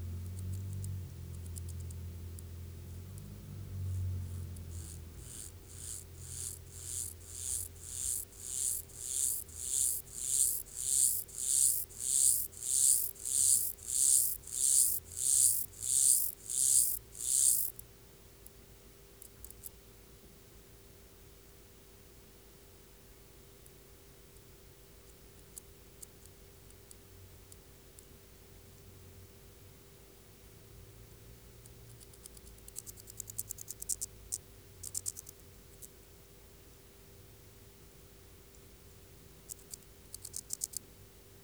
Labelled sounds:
Mottled Grasshopper (Myrmeleotettix maculatus)